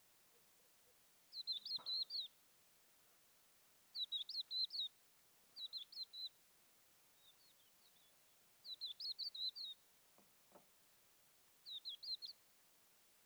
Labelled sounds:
Crested Lark (Galerida cristata)
- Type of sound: call
- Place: Baix Ebre (near Riumar), Tarragona, Catalunya, Spain
- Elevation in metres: 0
- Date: 2024-01-01 16:00